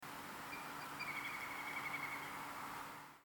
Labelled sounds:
Little Grebe (Tachybaptus ruficollis)
- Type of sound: flight call
- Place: Mecklenburg-Vorpommern (near Greifswald), Mecklenburg-Vorpommern, Germany
- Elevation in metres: 0
- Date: 2017-03-29 23:30